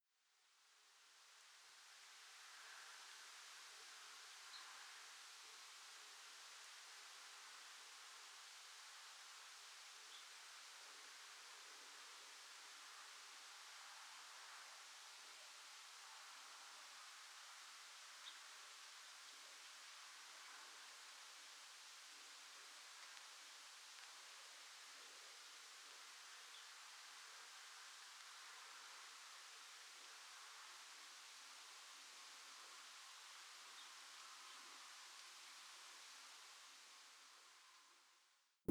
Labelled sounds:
Ortolan Bunting (Emberiza hortulana)
- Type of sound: flight call, nocturnal flight call
- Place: Arnhem, Arnhem, Gelderland, Netherlands
- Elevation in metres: 10
- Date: 2018-09-07 01:53
- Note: calls at 0:04, 0:10, 0:18, 0:26, and 1 or more calls at 0:33